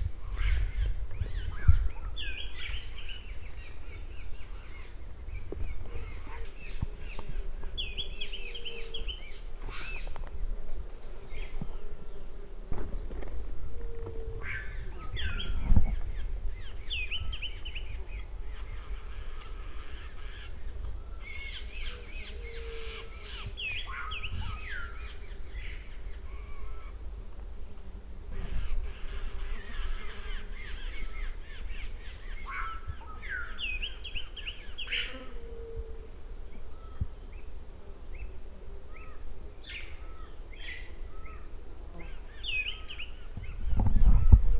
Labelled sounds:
Greenish Schiffornis (Schiffornis virescens)
- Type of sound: song